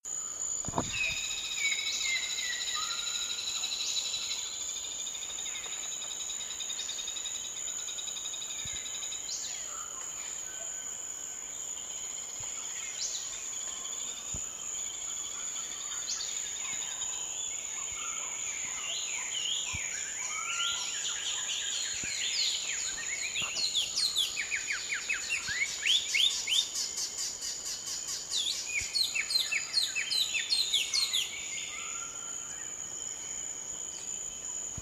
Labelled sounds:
Dohrn's Warbler (Sylvia dohrni)
- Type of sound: song
- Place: Santo António, Pagué, Príncipe, Sao Tome
- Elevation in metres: 170
- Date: 2016-07-17 17:30